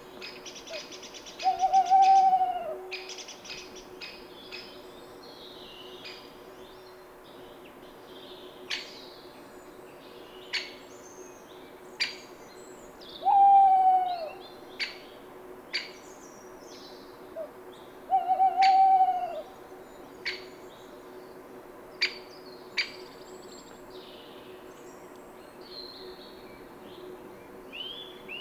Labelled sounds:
Tawny Owl (Strix aluco)
- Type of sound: call